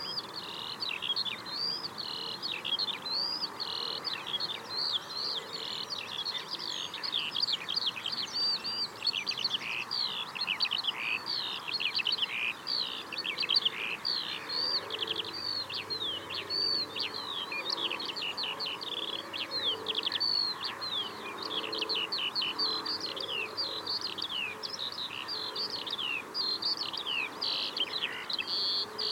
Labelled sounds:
Eurasian Skylark (Alauda arvensis)
- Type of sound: song